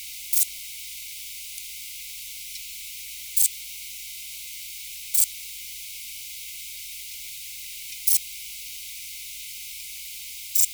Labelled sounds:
Maquis Bush-cricket (Rhacocleis silvestrii)
- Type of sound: calling song